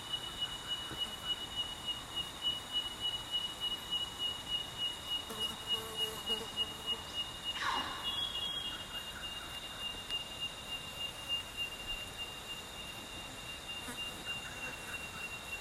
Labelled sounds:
Olive-green Camaroptera (Camaroptera chloronota)